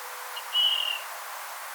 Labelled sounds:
Water Rail (Rallus aquaticus)
- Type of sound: flight call
- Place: Amersfoort, Amersfoort, Utrecht, Netherlands
- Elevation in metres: 20
- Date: 2019-06-16 02:23
- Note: I am uncertain whether is it Common Tern or not